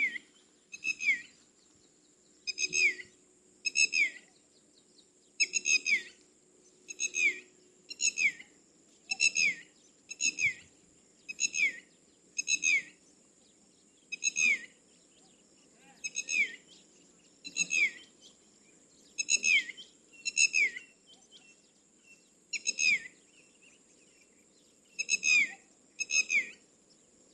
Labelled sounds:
Red-wattled Lapwing (Vanellus indicus)